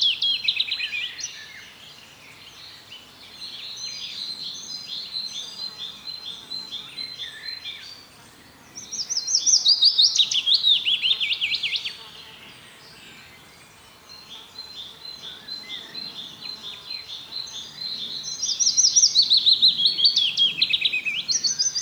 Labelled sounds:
Willow Warbler (Phylloscopus trochilus)
- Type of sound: song